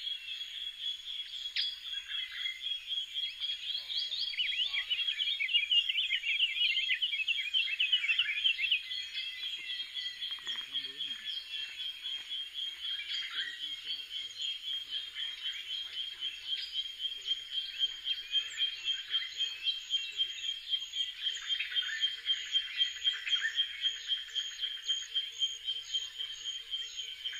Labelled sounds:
Olive-green Camaroptera (Camaroptera chloronota)